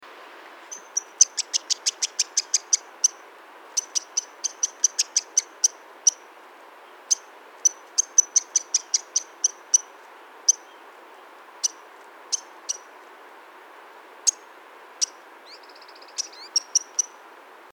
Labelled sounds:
Rusty-crowned Tit-Spinetail (Leptasthenura pileata)
- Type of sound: call
- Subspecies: cajabambae
- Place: Llanganuco Lakes, Huascaran National Park, Ancash, Peru
- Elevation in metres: 3650
- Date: 2010-01-23 10:00